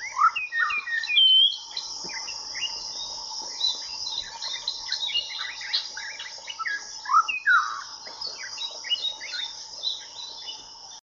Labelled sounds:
Collared Palm Thrush (Cichladusa arquata)
- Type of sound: song